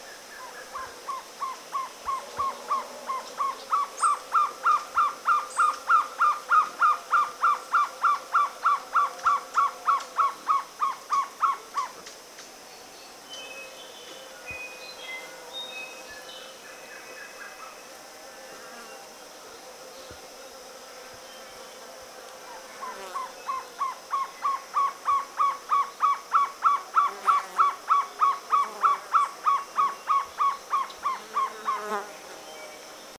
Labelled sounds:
Gartered Trogon (Trogon caligatus)
- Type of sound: song